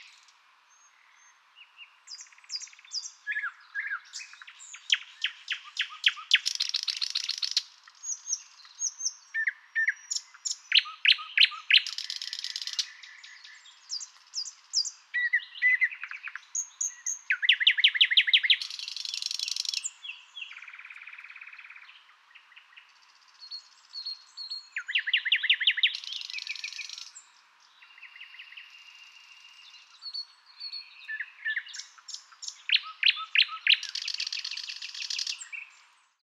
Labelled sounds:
Thrush Nightingale (Luscinia luscinia)
- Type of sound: song